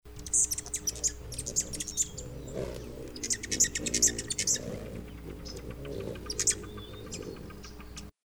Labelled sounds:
Rufous Hummingbird (Selasphorus rufus)
- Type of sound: call
- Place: Portal, Arizona, United States
- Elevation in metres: 1400
- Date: 2010-10-19 08:40
- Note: At this location, from banding, 98+% of the Rufous/Allen's are Rufous, probably 99.5% by October, but I do not truly know, I'm just going with the odds